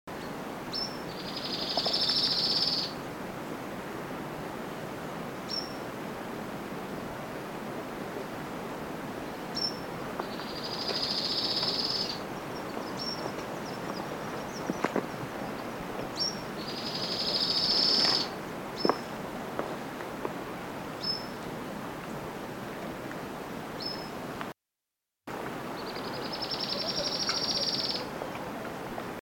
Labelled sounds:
Puna Thistletail (Asthenes helleri)
- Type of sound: call, song
- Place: Cuzco: 'Inca Trail' between Wynnawaynu and Machu Picchu, Peru
- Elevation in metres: 36650